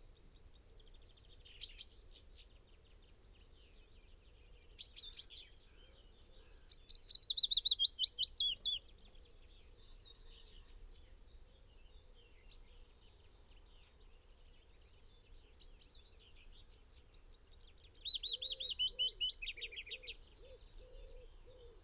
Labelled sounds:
Willow Warbler (Phylloscopus trochilus)
- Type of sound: song